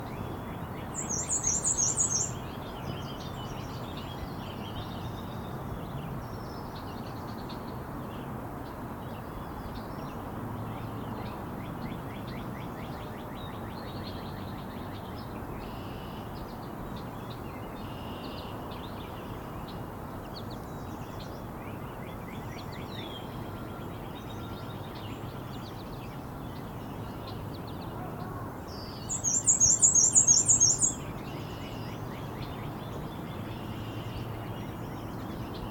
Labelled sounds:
Black-and-white Warbler (Mniotilta varia)
- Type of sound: song
- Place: Chelsea (near Gatineau), Communauté-Urbaine-de-l'Outaouais, Québec, Canada
- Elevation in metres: 70
- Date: 2017-06-04 07:30
- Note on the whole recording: Recorded using Tascam DR-05 and Sennheiser ME66